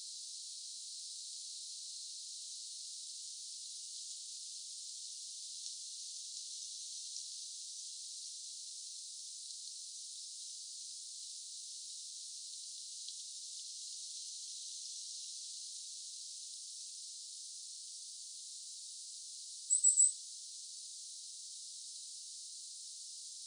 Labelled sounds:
Coal Tit (Periparus ater)
- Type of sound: call